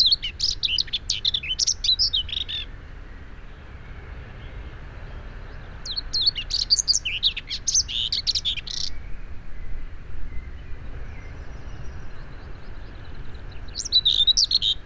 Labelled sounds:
Common Whitethroat (Curruca communis)